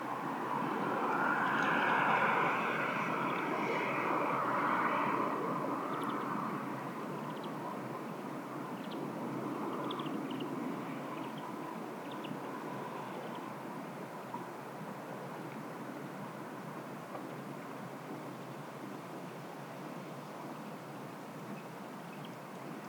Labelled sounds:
European Greenfinch (Chloris chloris)
- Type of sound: call, flight call
- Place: Bobingen / Schwettinger -in Bayern, Germany
- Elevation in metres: 516
- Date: 2022-01-29